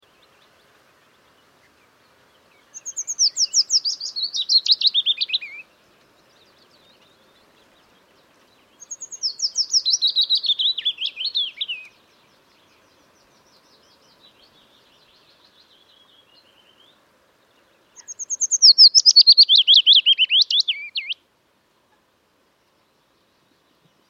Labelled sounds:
Willow Warbler (Phylloscopus trochilus)
- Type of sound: song
- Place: Cormaranche-en-Bugey, Ain, Auvergne-Rhône-Alpes, France
- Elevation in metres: 800
- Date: 2017-04-22 12:00